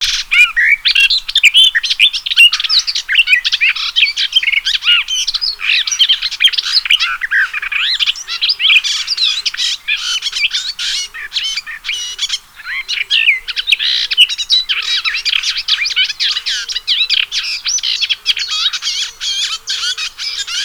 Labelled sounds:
Garden Warbler (Sylvia borin)
- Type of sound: song
- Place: Welwyn Hatfield (near Hatfield), Hertfordshire, England, United Kingdom
- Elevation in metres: 80
- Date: 2023-06-04 07:25